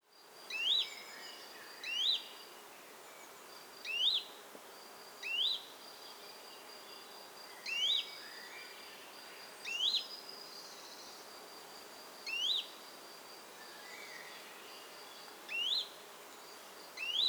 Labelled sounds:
Western Bonelli's Warbler (Phylloscopus bonelli)
- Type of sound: call
- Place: Andon, Alpes-Maritimes, Provence-Alpes-Côte d'Azur, France
- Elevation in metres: 1100
- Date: 2016-05-28 11:25